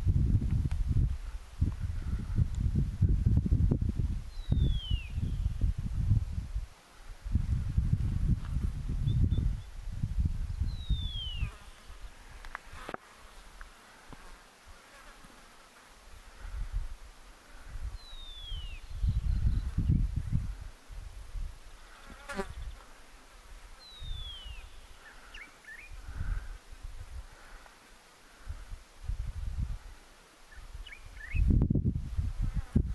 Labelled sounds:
Eastern Long-billed Lark (Certhilauda semitorquata)
- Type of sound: call